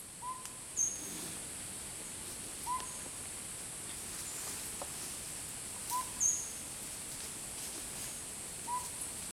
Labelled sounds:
Blue-throated Motmot (Aspatha gularis)
- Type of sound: call
- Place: Montaña El Jilguero, Opatoro, Honduras
- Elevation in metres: 1828
- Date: 2012-07-10